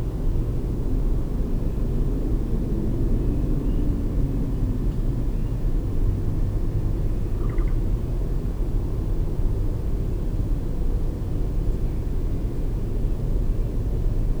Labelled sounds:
Black-billed Cuckoo (Coccyzus erythropthalmus)
- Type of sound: nocturnal flight call
- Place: Elkins Park, PA, United States
- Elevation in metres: 60
- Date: 2013-05-21 03:00